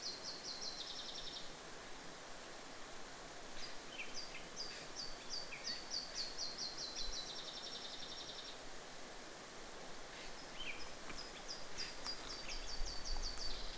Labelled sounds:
Knysna Warbler (Bradypterus sylvaticus)
- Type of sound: song